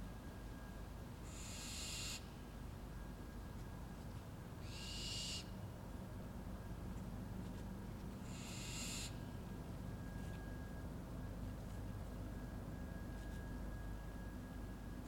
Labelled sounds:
Western Barn Owl (Tyto alba)
- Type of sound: begging call